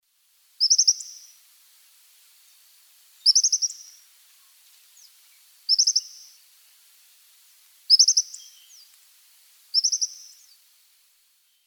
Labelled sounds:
Tropical Kingbird (Tyrannus melancholicus)
- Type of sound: song
- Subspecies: melancholicus
- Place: Napo: 'Cabañas San Isidro', 1-2 km SW Cosanga, Ecuador
- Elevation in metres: 2000